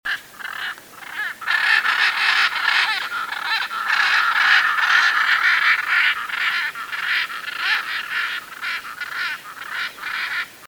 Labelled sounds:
Hyacinth Macaw (Anodorhynchus hyacinthinus)
- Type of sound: call
- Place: Ponte Alta do Tocantins, Tocantins, Brazil
- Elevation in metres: 340
- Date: 2016-03-30 06:56